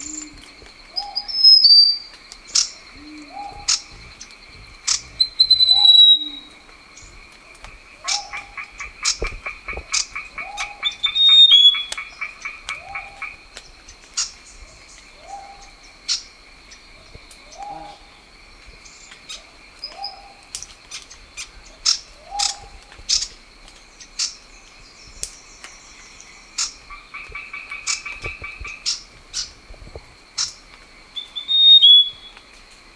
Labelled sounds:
Mountain Tailorbird (Phyllergates cucullatus)